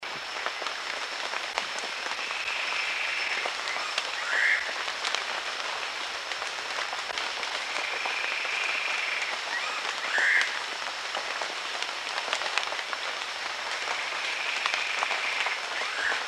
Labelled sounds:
Cryptic Treehunter (Cichlocolaptes mazarbarnetti)
- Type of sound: song, subsong
- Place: Estação Ecológica de Murici, Murici, Alagoas, Brazil
- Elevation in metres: 590
- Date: 2007-04-19 7:55
- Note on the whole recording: DCB 577-1B, whole take, same as XC181080